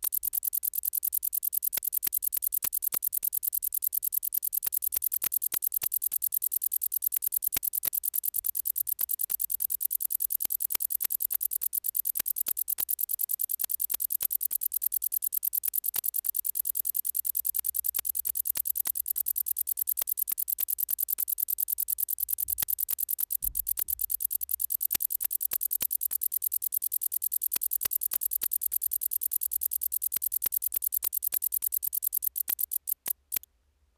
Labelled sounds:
Wartbiter (Decticus verrucivorus)
- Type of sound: calling song